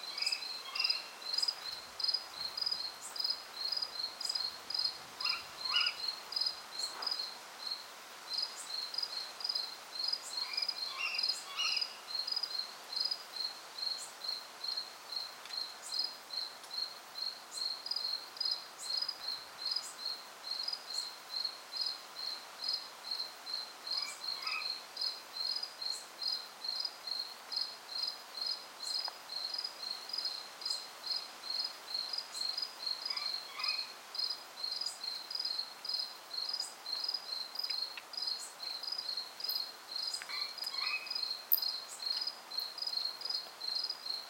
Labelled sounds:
Tawny Owl (Strix aluco)
- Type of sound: call